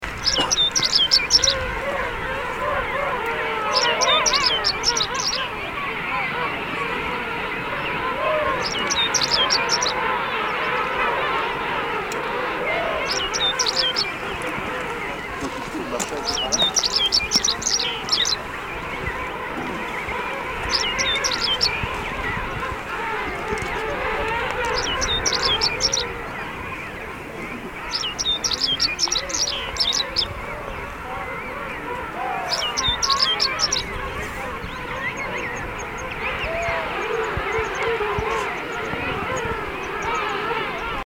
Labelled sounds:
South Georgia Pipit (Anthus antarcticus)
- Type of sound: song
- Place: Salisbury Plain, South Georgia, Antarctica
- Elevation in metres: 0
- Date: 2015-12-24 10:00
- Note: flight display song